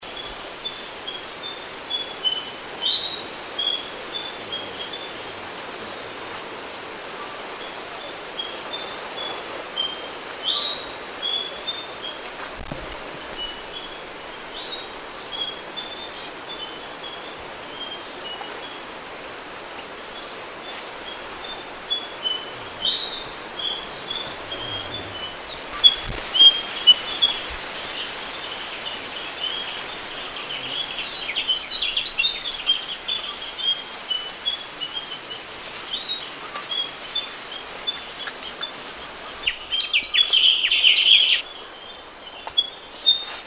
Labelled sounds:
Northern Fantail (Rhipidura rufiventris)
- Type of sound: song
- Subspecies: tenkatei
- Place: Roti Island, Indonesia
- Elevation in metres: 10
- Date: 2015-06-19 09:00